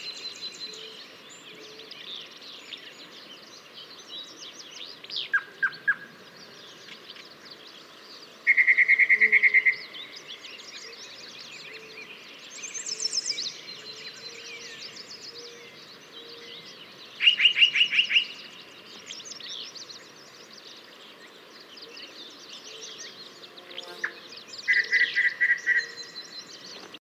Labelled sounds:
Yellow-breasted Chat (Icteria virens)
- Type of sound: song